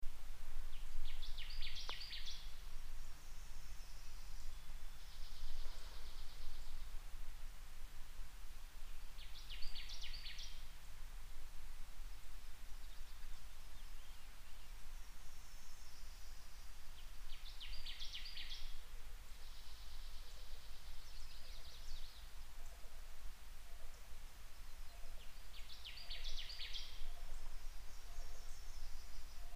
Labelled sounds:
Connecticut Warbler (Oporornis agilis)
- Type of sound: song
- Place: Sax-Zim Bog, St. Louis Co., Minnesota, United States
- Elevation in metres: 400
- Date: 2021-06-19 08:22